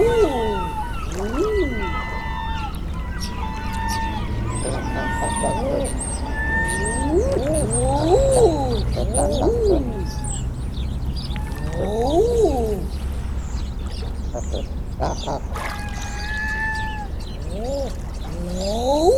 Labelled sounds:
Common Eider (Somateria mollissima)
- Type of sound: call